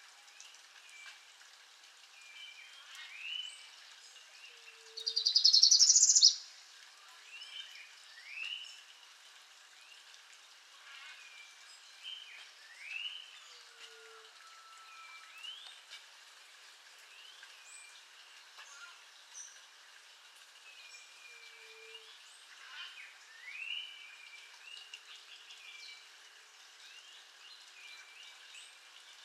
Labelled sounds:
Tropical Parula (Setophaga pitiayumi)
- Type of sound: song